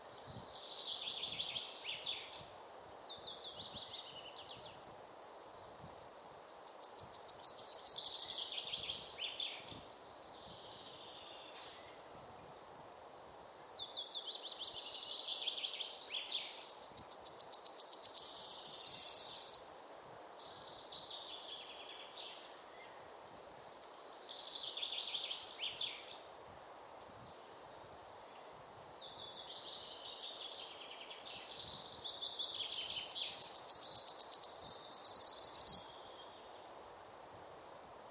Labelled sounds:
Wood Warbler (Phylloscopus sibilatrix)